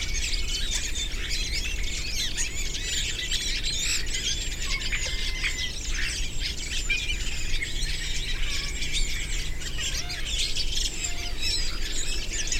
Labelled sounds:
Redwing (Turdus iliacus)
- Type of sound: call